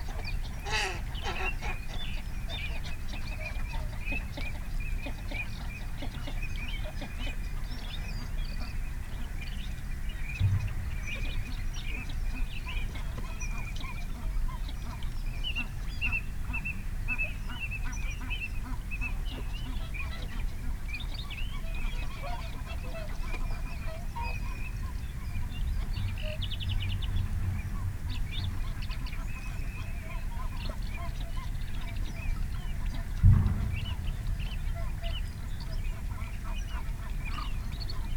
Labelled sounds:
Song Thrush (Turdus philomelos)
- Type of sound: song